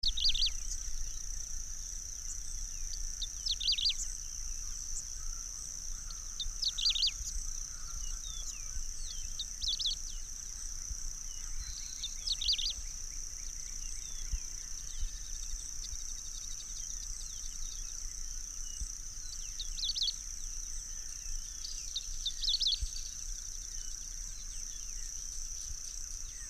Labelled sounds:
Wedge-tailed Grass Finch (Emberizoides herbicola)
- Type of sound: song
- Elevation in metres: 5
- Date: 2012-07-06 06:33